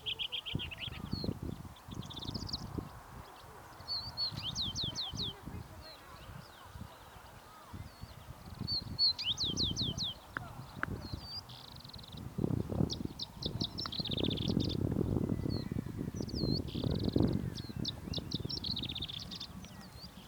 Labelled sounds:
Rufous-capped Lark (Calandrella eremica)
- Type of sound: song